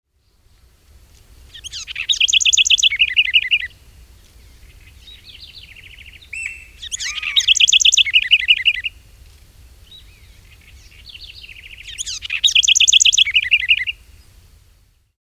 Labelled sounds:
House Wren (Troglodytes aedon)
- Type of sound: song
- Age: adult
- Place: Queimados, Rio de Janeiro, Brazil
- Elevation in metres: 60
- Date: 2020-08-27 08:26